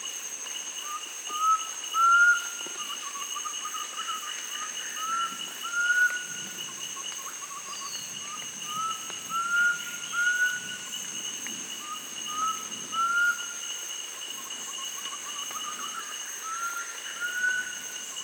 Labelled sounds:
Black Cuckoo (Cuculus clamosus)
- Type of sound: song